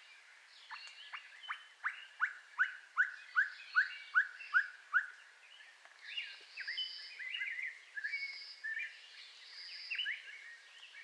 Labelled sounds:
Rufous-backed Thrush (Turdus rufopalliatus)
- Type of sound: song